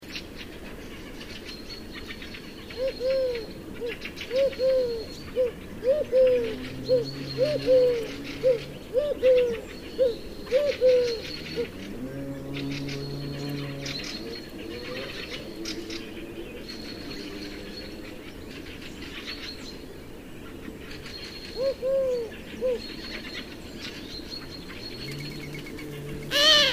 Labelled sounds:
Eurasian Collared Dove (Streptopelia decaocto)
- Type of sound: song, song evening
- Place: Szczecin Village (Wieś Szczecin koło Łęcznej), Poland
- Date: 2012-06-07 21:32
- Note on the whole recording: song and calls - 2 types and wing flapping sound